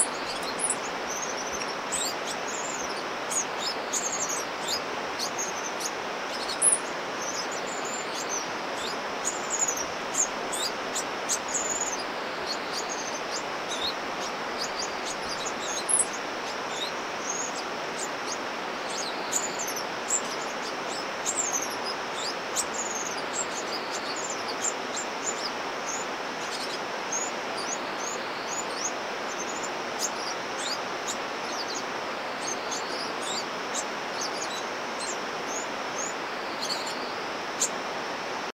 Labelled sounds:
Black-throated Sunbird (Aethopyga saturata)